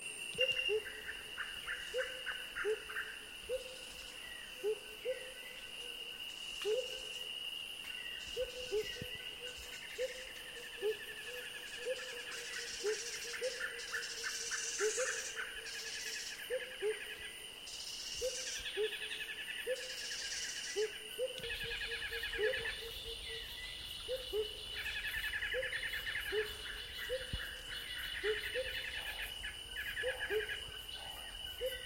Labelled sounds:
Yellow-billed Barbet (Trachyphonus purpuratus)
- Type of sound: song
- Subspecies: goffinii
- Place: Parc National d'Azagny, Ivory Coast
- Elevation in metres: 10
- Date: 2016-09-17 09:30
- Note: Two birds duetting